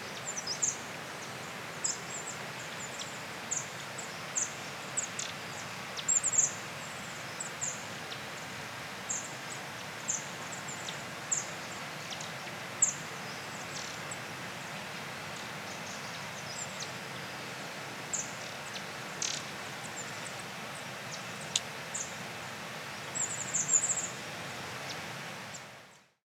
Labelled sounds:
Rufous-fronted Bushtit (Aegithalos iouschistos)
- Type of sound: call